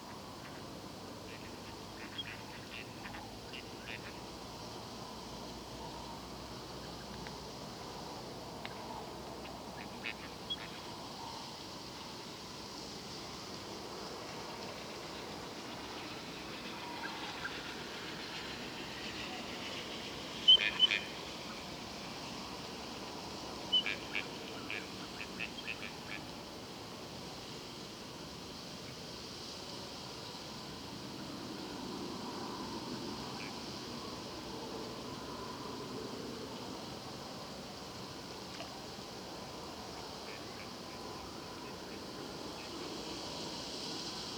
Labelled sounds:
Gadwall (Mareca strepera)
- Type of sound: call, nocturnal flight call
- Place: Radonvilliers, Aube, Grand Est, France
- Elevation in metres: 140
- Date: 2022-01-01 00:00